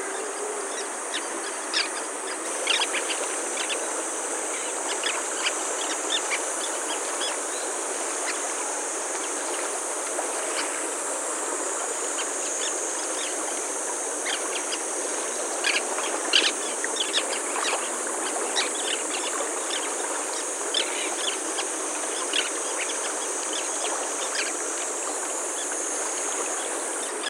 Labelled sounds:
Roseate Tern (Sterna dougallii)
- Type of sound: flight call